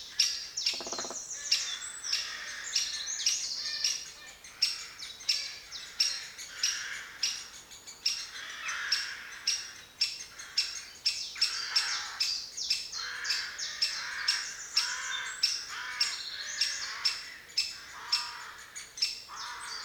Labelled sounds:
Great Spotted Woodpecker (Dendrocopos major)